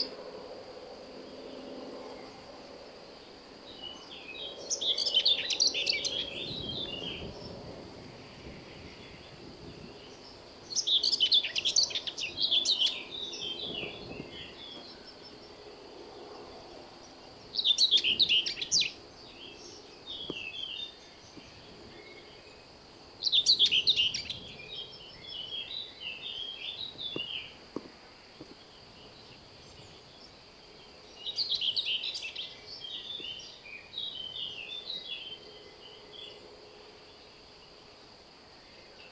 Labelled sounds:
Common Whitethroat (Curruca communis)